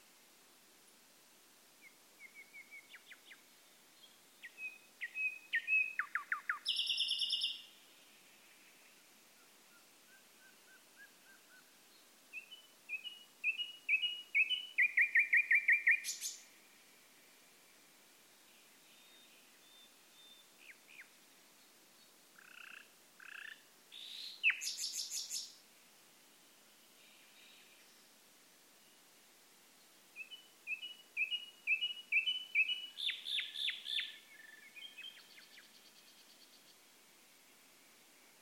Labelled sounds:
Common Nightingale (Luscinia megarhynchos)
- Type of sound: song